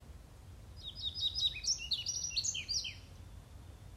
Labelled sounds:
Yellow-throated Bunting (Emberiza elegans)
- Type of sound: song
- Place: Cangshan National Geopark Tourist Center, Dali, Yunnan, China
- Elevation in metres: 2200
- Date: 2022-05-09 10:44